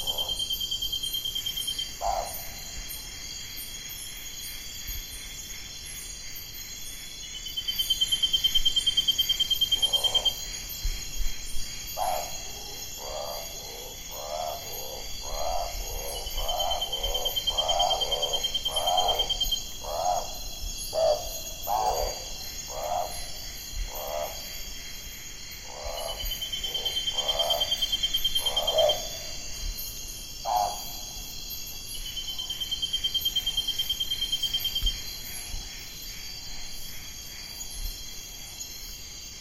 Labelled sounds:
Moluccan Scops Owl (Otus magicus)
- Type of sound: song